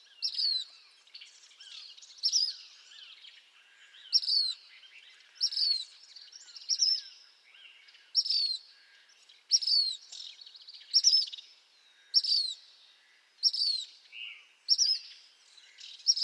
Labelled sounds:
Black Phoebe (Sayornis nigricans)
- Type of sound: song